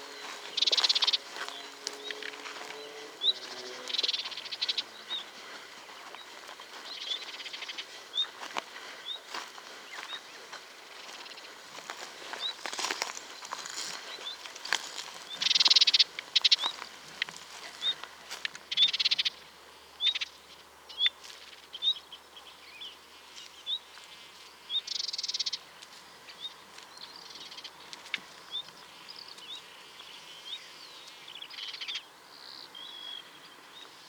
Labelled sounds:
Melodious Warbler (Hippolais polyglotta)